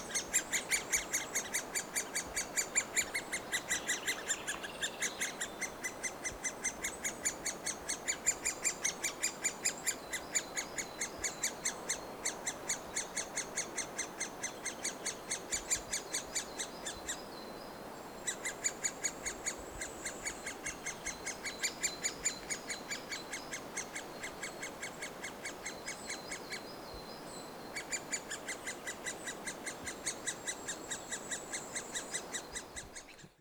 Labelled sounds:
Great Spotted Woodpecker (Dendrocopos major)
- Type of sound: begging call